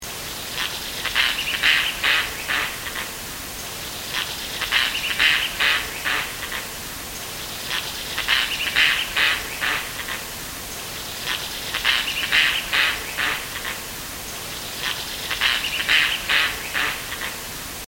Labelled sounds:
African Black Duck (Anas sparsa)
- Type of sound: Call
- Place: Ndundulu, Udzungwa Mts, Iringa Region, Tanzania
- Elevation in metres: 1880
- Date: 2007-03-24 06:41
- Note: A pair, flyby and calling. Repeated five times